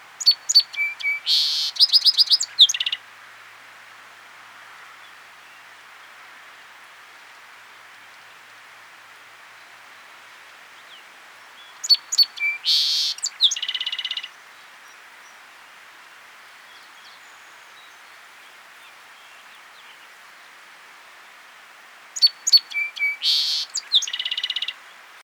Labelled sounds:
Song Sparrow (Melospiza melodia)
- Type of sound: song